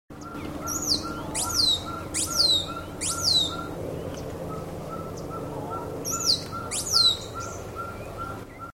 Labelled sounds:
Rose-throated Becard (Pachyramphus aglaiae)
- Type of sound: song
- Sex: female
- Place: La Venta, Honduras
- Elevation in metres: 850
- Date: 2019-03-02 08:30